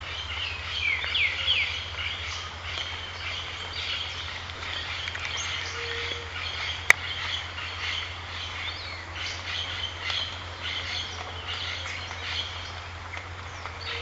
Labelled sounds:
Blue-headed Parrot (Pionus menstruus)
- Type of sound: call
- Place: La Soledad Tunnel, 20 km NW Barinitas, Barinas, Venezuela
- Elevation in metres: 1700
- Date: 2011-03-02